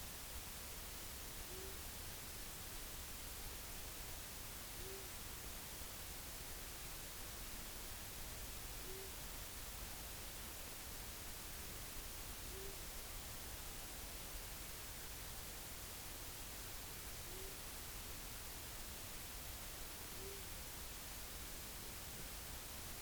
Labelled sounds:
Long-eared Owl (Asio otus)
- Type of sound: song